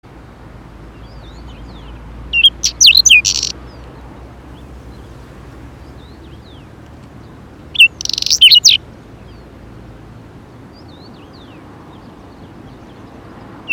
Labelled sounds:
Whinchat (Saxicola rubetra)
- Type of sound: song
- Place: Cheboksary, gorod Cheboksary, Chuvashia, Russian Federation
- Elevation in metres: 150
- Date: 2015-05-31 05:30